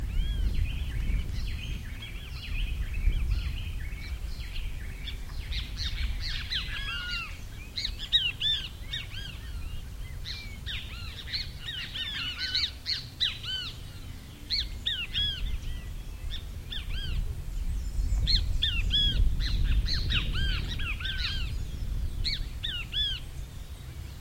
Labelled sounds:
Great Kiskadee (Pitangus sulphuratus)
- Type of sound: song
- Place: Tena, Laguna de pedro palo, Cundinamarca, Colombia
- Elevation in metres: 2000
- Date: 2005-08-22 8:00